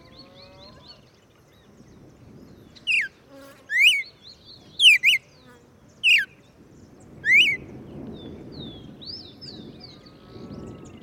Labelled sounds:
Red-crested Cardinal (Paroaria coronata)
- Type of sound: song